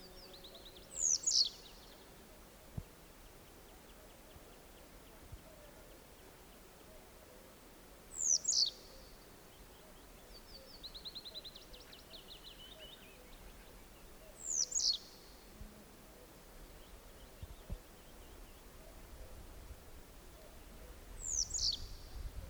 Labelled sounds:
Western Yellow Wagtail (Motacilla flava)
- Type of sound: song